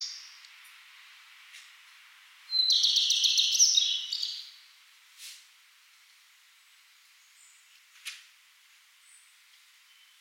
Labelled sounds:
Common Redstart (Phoenicurus phoenicurus)
- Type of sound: song
- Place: Frankfurt am Main, Darmstadt, Hessen, Germany
- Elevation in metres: 110
- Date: 2016-05-25 06:30
- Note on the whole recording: high pass filter, Vogel singt oben auf dem Dach eines Hauses